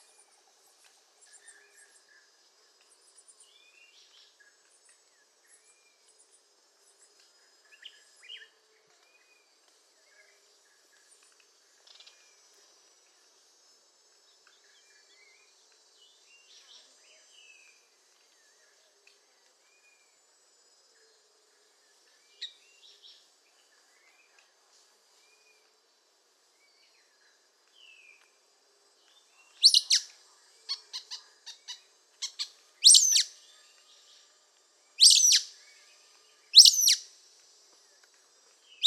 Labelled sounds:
Sulphur-bellied Flycatcher (Myiodynastes luteiventris)
- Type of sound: call